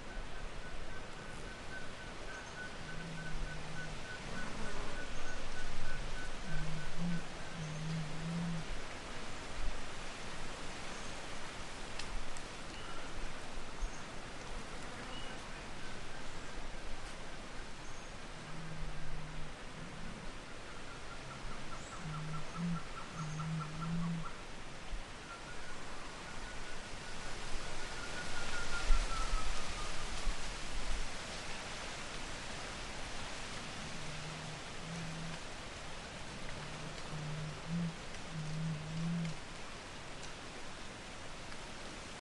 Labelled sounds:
Bare-faced Curassow (Crax fasciolata)
- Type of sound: song